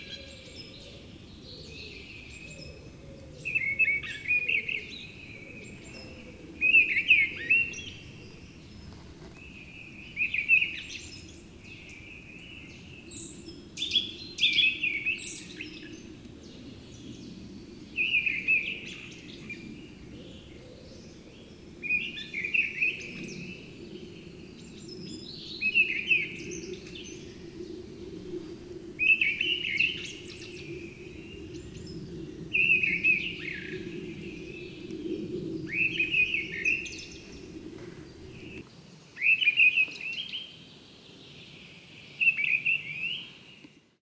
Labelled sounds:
Mistle Thrush (Turdus viscivorus)
- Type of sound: song